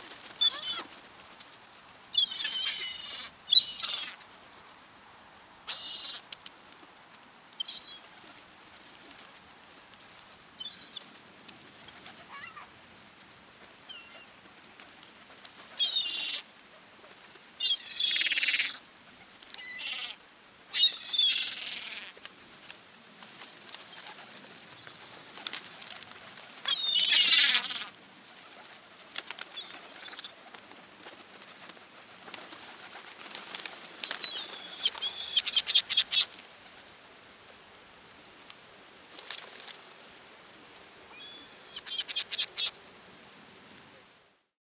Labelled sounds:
California Gull (Larus californicus)
- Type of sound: call